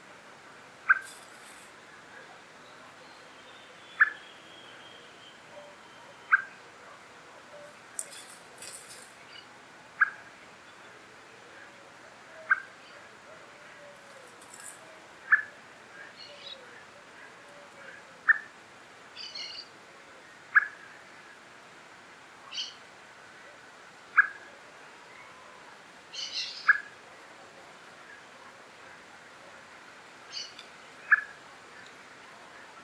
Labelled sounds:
Creamy-bellied Thrush (Turdus amaurochalinus)
- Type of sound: call
- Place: Parque Estadual Altamiro de Moura Pacheco, Goianápolis, Goiás, Brazil
- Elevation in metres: 800
- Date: 2022-09-01 9:50